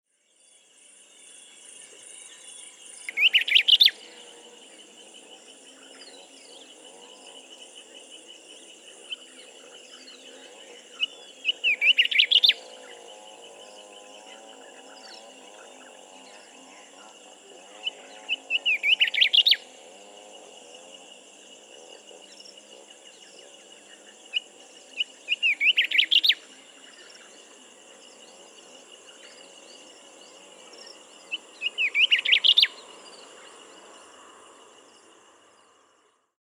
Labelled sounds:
Whistling Cisticola (Cisticola lateralis)
- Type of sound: song
- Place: Nsuta Forest, Ghana
- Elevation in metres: 60
- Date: 2017-11-06 16:44